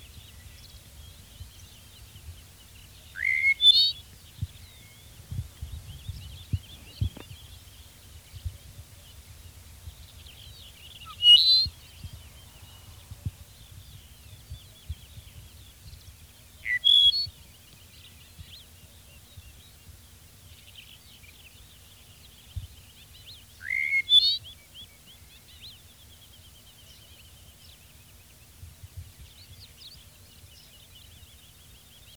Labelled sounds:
Dupont's Lark (Chersophilus duponti)
- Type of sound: song